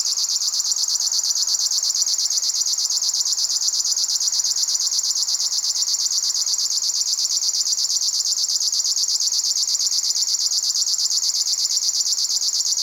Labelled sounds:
River Warbler (Locustella fluviatilis)
- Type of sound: song